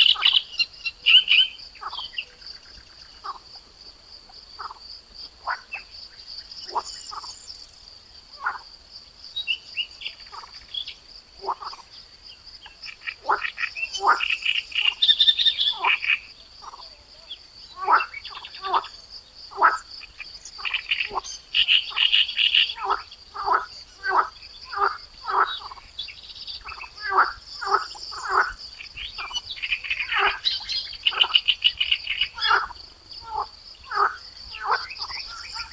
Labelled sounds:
Great Reed Warbler (Acrocephalus arundinaceus)
- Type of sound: song